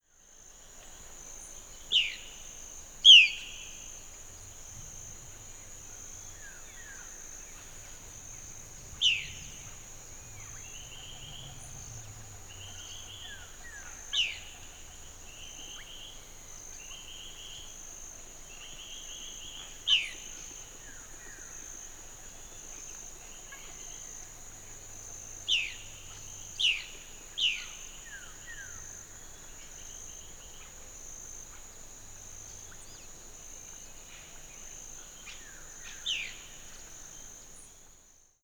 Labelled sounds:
Violaceous Jay (Cyanocorax violaceus)
- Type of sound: call
- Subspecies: violaceus
- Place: Arutam community, Ecuador
- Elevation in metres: 950
- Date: 2015-02-11 16:30